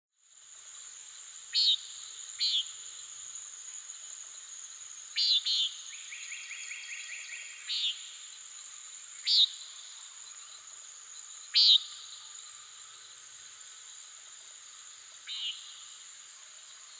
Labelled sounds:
Common Nighthawk (Chordeiles minor)
- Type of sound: flight call
- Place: Three Lakes WMA, Kenansville, Osceola, Florida, United States
- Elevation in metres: 20
- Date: 2014-06-11 18:24
- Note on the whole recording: pair in flight over pine forest